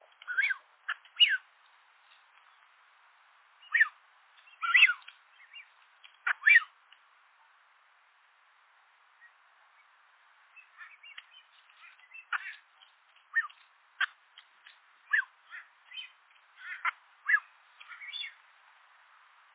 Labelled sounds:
Nazca Booby (Sula granti)
- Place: Isla de la Plata, Manabí Province, Ecuador
- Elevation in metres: 90
- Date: 2021-09-12 11:32